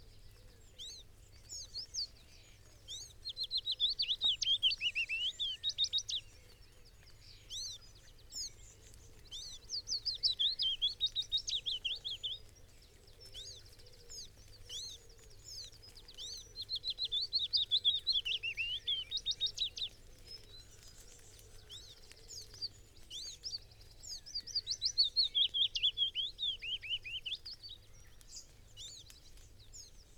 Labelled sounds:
Willow Warbler (Phylloscopus trochilus)